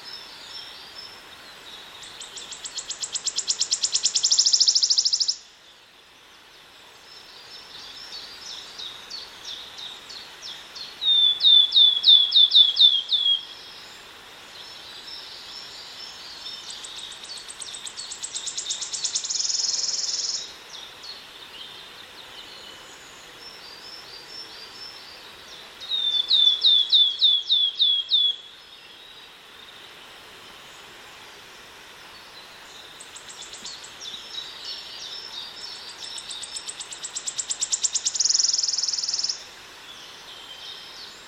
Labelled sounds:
Wood Warbler (Phylloscopus sibilatrix)